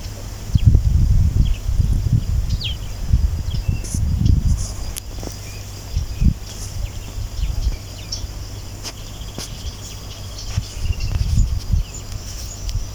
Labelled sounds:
Diederik Cuckoo (Chrysococcyx caprius)